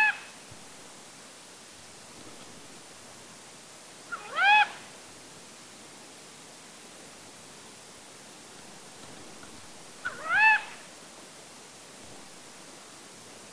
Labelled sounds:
Boreal Owl (Aegolius funereus)
- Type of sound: call